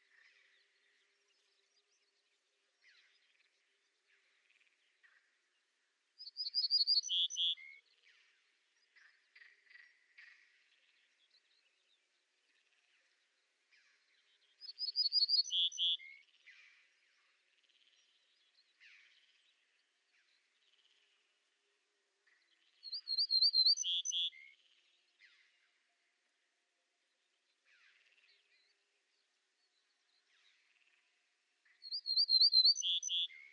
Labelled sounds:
Ortolan Bunting (Emberiza hortulana)
- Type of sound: song